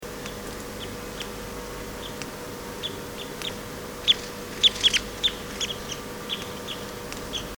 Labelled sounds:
Parrot Crossbill (Loxia pytyopsittacus)
- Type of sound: flight call
- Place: Lofsdalens fjällhotell, Sweden
- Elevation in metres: 600
- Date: 2022-08-27 06:32